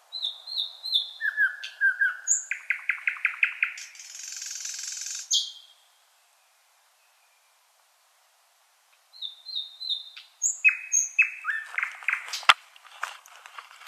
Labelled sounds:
Thrush Nightingale (Luscinia luscinia)
- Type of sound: song